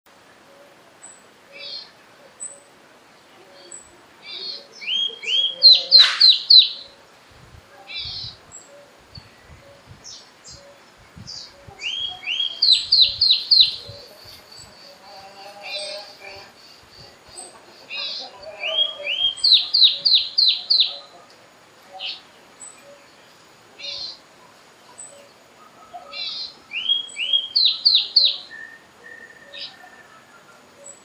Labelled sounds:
Masked Gnatcatcher (Polioptila dumicola)
- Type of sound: song
- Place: Reserva do Setor Sítio de Recreio Caraíbas-Goiânia, Goiás, Brazil
- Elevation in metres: 750
- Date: 2018-01-09 14:00